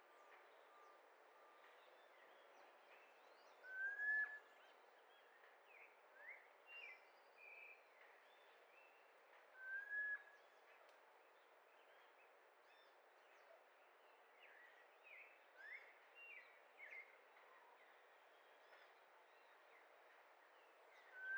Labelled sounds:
Lesser Ground Cuckoo (Morococcyx erythropygus)
- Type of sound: call